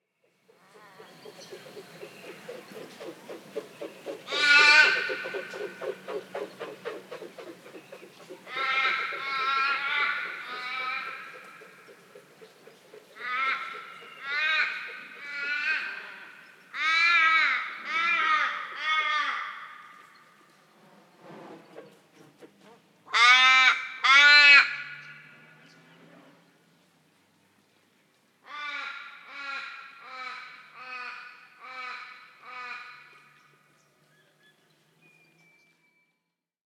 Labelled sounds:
Australian Raven (Corvus coronoides)
- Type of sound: call
- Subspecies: perplexus
- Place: Tomingley Rd, Dryandra Woodland, Western Australia, Australia
- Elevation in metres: 340
- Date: 2017-07-31 08:00